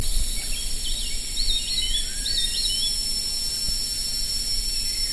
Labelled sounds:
Puff-backed Bulbul (Euptilotus eutilotus)
- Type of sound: song
- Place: Planted Forests Zone, Wildlife Buffer, Sarawak, Malaysia
- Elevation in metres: 55
- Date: 2011-03-19 09:00